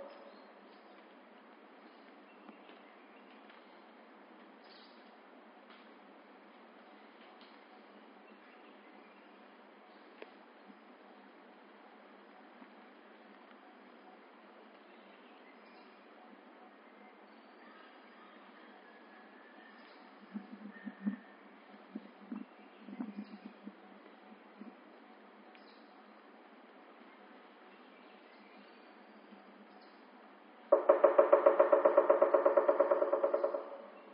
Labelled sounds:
White-bellied Woodpecker (Dryocopus javensis)
- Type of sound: drumming